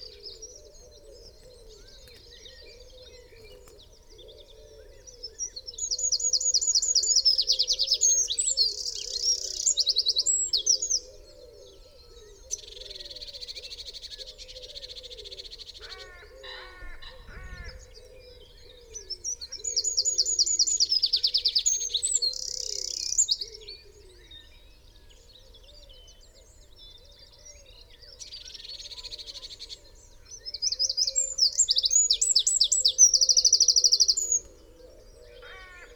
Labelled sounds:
Eurasian Wren (Troglodytes troglodytes)
- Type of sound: song